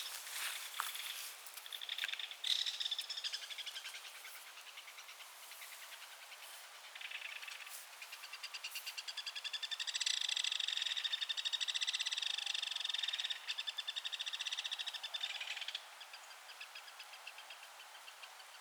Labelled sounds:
Belted Kingfisher (Megaceryle alcyon)